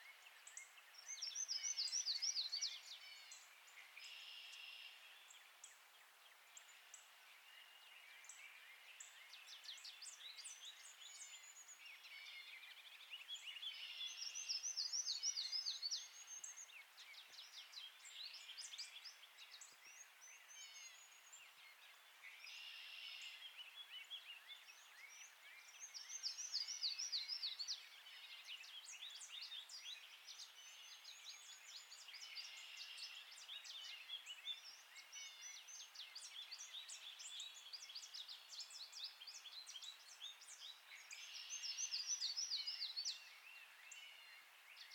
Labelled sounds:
Yellow-throated Warbler (Setophaga dominica)
- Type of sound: song
- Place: Upper St. Clair Township (near Upper Saint Clair), Allegheny County, Pennsylvania, United States
- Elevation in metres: 280
- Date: 2020-04-18 08:30